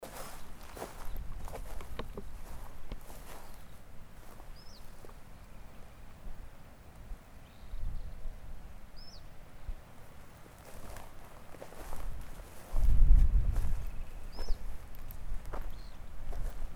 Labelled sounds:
Southern Scrub Flycatcher (Sublegatus modestus)
- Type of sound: song
- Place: Argentina Estancia La Elena, Ruta 62 y arroyo Saladillo, 25 km al W de Cayasta, departamento Garay, Santa Fe, Argentina
- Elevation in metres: 10
- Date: 2011-09-01 19:00